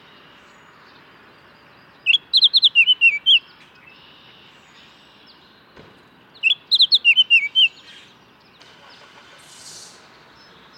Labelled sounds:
Baltimore Oriole (Icterus galbula)
- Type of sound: song
- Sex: male
- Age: adult
- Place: Mine Falls, Nashua, Hillsborough County, New Hampshire, United States
- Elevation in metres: 50
- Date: 2021-05-02 05:30